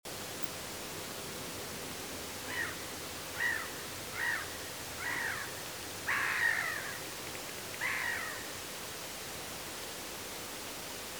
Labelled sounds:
Black-headed Gull (Chroicocephalus ridibundus)
- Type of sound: call, flight call, nocturnal flight call
- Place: Sgeith Chùrr, Highland, Scotland, United Kingdom
- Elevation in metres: 220
- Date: 2020-06-12 02:54